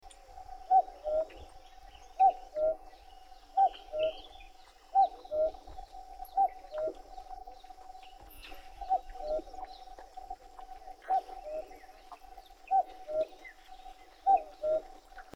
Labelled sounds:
Common Cuckoo (Cuculus canorus)
- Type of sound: call
- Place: Chizami, Nagaland, India
- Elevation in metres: 1200
- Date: 2015-05-05 07:00